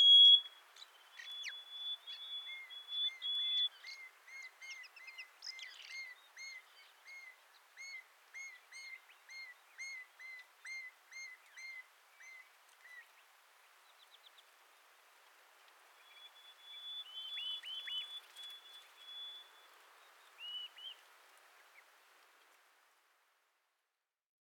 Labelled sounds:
Pied Honeyeater (Certhionyx variegatus)
- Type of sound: song